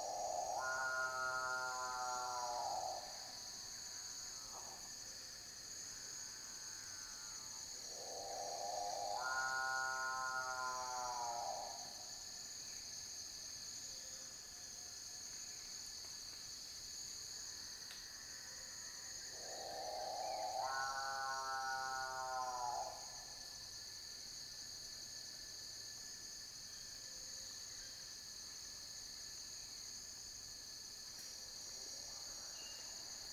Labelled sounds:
Capuchinbird (Perissocephalus tricolor)
- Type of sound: song